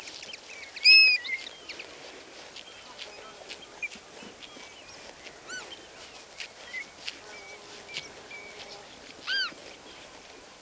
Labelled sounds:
European Golden Plover (Pluvialis apricaria)
- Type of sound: call
- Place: Leuchtturm - Westerhever (near Westerhever), Schleswig-Holstein, Germany
- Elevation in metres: 0
- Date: 2023-08-21 18:30